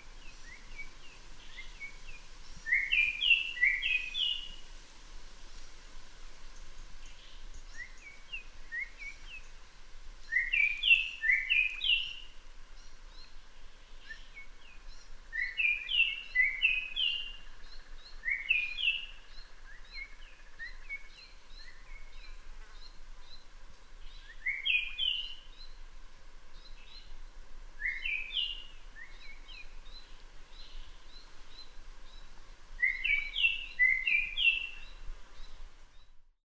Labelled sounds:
Lesser Vasa Parrot (Coracopsis nigra)
- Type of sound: call